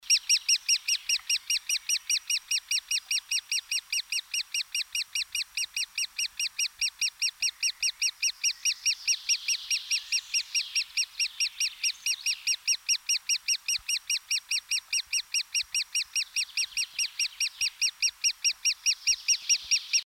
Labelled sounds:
Great Spotted Woodpecker (Dendrocopos major)
- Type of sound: begging call
- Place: NSG Seeholz (near Dießen am Ammersee), Oberbayern, Bayern, Germany
- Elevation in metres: 550
- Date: 2017-06-08 13:30
- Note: Nestling begging from inside a hole nest. Identified because later I've seen the adult feeding the young. See recording XC374658. Editing: High-pass filter, cutoff frequency 1kHz, some amplification. Equipment: Olympus WS-822 digital recorder with Audio-technica ATR 6550 shotgun